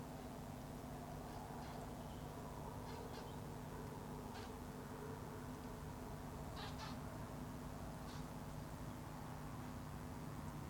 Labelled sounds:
Jack Snipe (Lymnocryptes minimus)
- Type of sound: nocturnal flight call
- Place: Jarrow, County Durham, Great Britain, United Kingdom
- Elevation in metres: 30
- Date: 2023-03-03 02:38